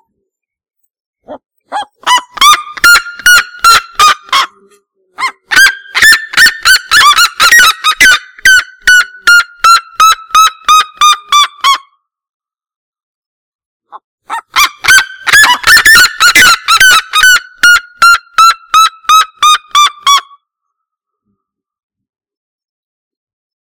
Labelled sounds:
Red-legged Seriema (Cariama cristata)